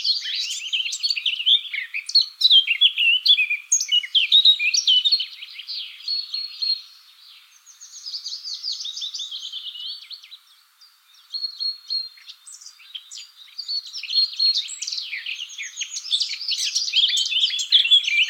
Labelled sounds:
Eurasian Blackcap (Sylvia atricapilla)
- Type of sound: song